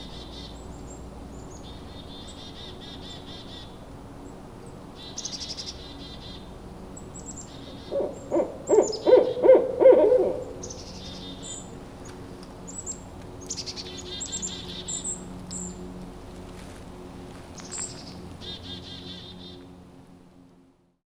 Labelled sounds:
Barred Owl (Strix varia)